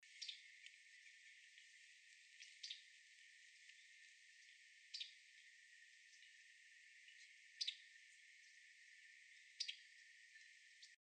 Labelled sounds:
Summer Tanager (Piranga rubra)
- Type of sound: call
- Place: Parque Estatal Cerro Punhuato, Mexico
- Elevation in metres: 2200
- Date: 2018-03-09 08:30